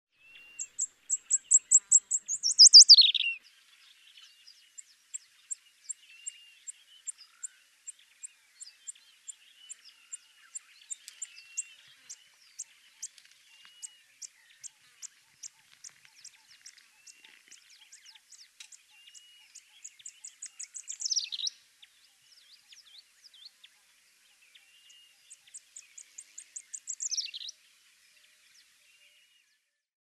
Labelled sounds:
Pink-breasted Lark (Calendulauda poecilosterna)